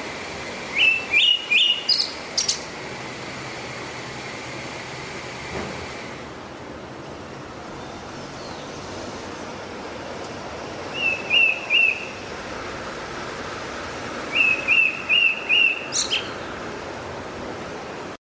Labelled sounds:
Chiguanco Thrush (Turdus chiguanco)
- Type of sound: song